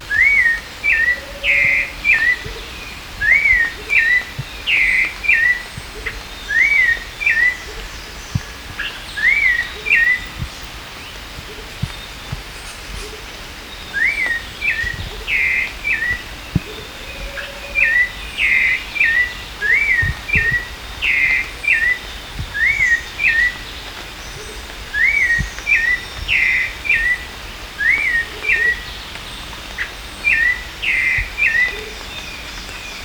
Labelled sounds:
Clay-colored Thrush (Turdus grayi)
- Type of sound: song
- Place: Hotel Tinamú Birding Nature Reserve, Colombia
- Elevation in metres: 1248
- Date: 2015-01-21 06:24